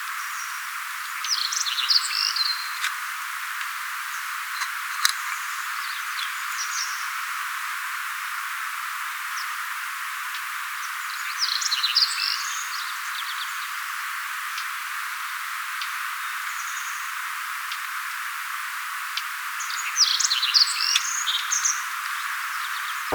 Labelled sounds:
Black-faced Bunting (Emberiza spodocephala)
- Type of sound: song
- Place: Rechka Mishiha village at Baikal Ringing Station, Tankhoy, Irkutsk, Russian Federation
- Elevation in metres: 461
- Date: 2018-05-26 07:35